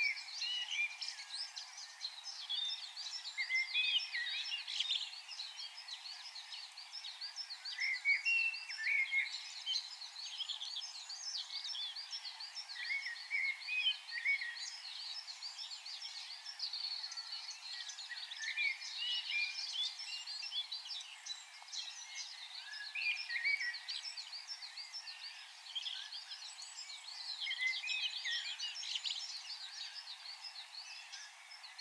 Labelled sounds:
Common Blackbird (Turdus merula)
- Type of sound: song